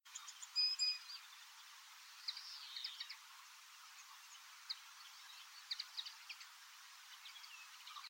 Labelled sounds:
Common Linnet (Linaria cannabina)
- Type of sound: call, flight call
- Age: adult
- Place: Đakovo, Općina Đakovo, Osječko-baranjska županija, Croatia
- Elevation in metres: 100
- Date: 2021-04-09 10:00